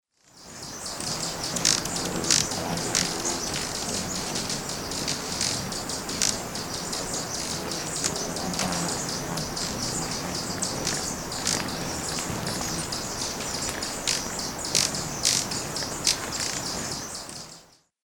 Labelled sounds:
White-bellied Woodstar (Chaetocercus mulsant)
- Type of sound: call
- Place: Pichincha: Tandayapa ridge 3 km SSW Tandayapa, Ecuador
- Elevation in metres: 1800